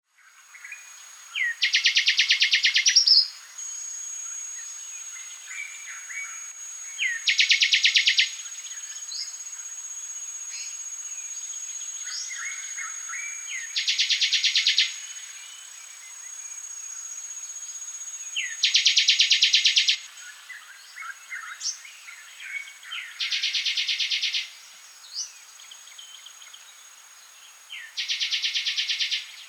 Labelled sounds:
Cinnamon Bracken Warbler (Bradypterus cinnamomeus)
- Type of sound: song
- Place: Mgahinga National Park, Kisoro, Uganda
- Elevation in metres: 2400
- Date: 2015-02-24 06:05